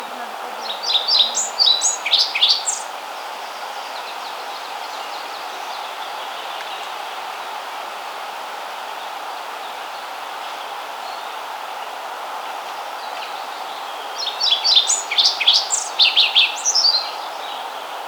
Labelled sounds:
European Pied Flycatcher (Ficedula hypoleuca)
- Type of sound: song
- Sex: male
- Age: adult
- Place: Port (near Nizhnij Novgorod), Nizhny Novgorod Urban Okrug, Nizhegorodskaya oblast', Russian Federation
- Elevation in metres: 100
- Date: 2020-05-17 14:15
- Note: in a deciduous forest on a slope of the high bank of the river